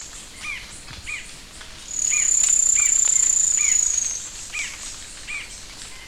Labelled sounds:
Ochre-collared Piculet (Picumnus temminckii)
- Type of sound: song
- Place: Itapoá - Volta Velha, Santa Catarina, Brazil
- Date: 2004-08-10 08:30
- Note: ID certainty 100%. (Archiv. tape 334 side A track 15 seq. B)